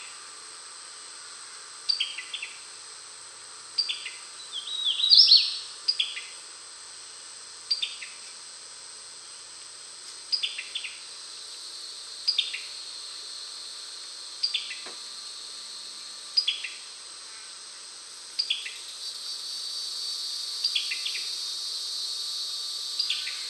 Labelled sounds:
Hooded Warbler (Setophaga citrina)
- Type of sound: song